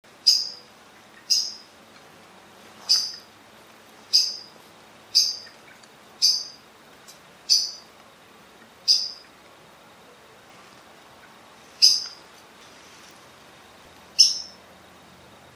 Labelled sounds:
Rufous-breasted Leaftosser (Sclerurus scansor)
- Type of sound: alarm call
- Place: Silvânia, Goiás, Floresta Nacional de Silvânia., Brazil
- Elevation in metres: 950
- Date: 2018-07-05 8:56